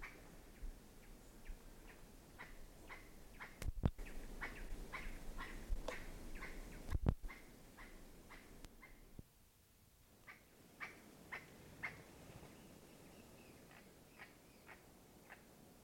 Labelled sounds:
White-throated Toucanet (Aulacorhynchus albivitta)
- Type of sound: song